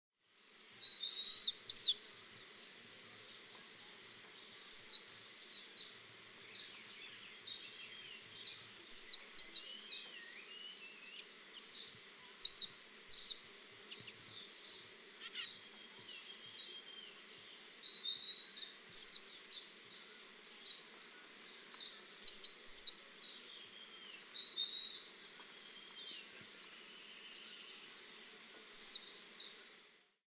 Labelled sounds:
Hume's Leaf Warbler (Phylloscopus humei)